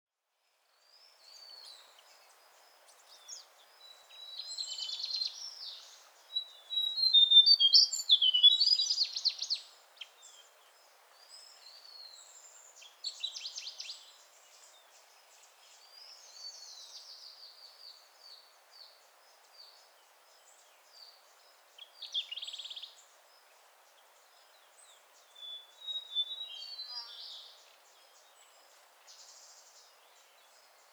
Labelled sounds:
Lesser Shortwing (Brachypteryx leucophris)
- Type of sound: song
- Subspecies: nipalensis
- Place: Wu Wei Temple, Dali, Yunnan, China
- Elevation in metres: 2300
- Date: 2021-07-19 16:30